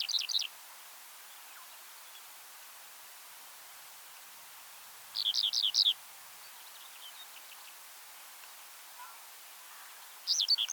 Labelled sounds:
Asian Short-toed Lark (Alaudala cheleensis)